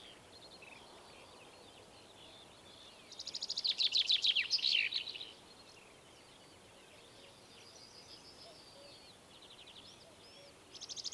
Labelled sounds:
Common Chaffinch (Fringilla coelebs)
- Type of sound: song